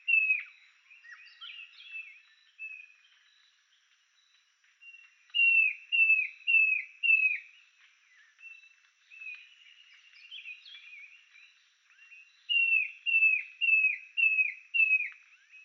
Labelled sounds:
Blue-lored Antbird (Percnostola immaculata)
- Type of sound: song